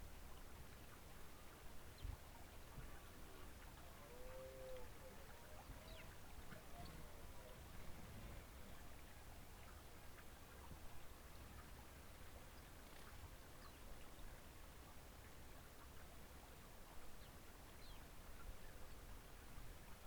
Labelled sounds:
House Sparrow (Passer domesticus)
- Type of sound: call